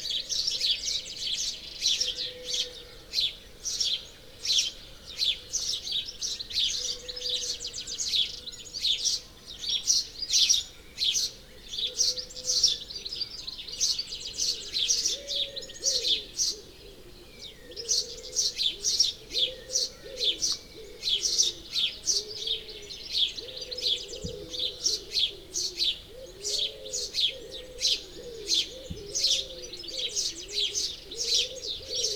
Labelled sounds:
Eurasian Tree Sparrow (Passer montanus)
- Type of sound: call